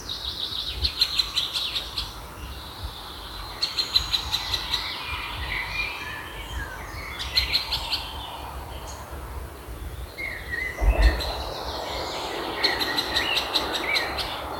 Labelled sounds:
Middle Spotted Woodpecker (Dendrocoptes medius)
- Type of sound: call
- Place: Osijek, Općina Osijek, Osječko-baranjska županija, Croatia
- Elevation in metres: 30
- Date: 2021-07-03 07:00